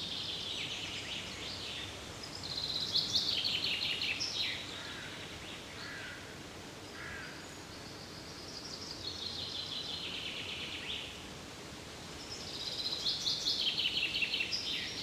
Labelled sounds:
Common Chaffinch (Fringilla coelebs)
- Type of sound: song